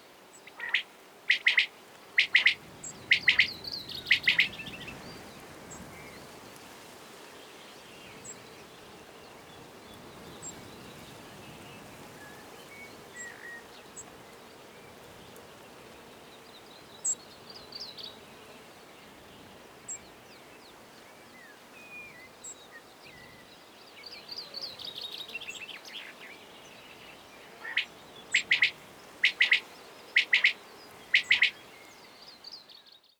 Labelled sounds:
Common Quail (Coturnix coturnix)
- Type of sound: song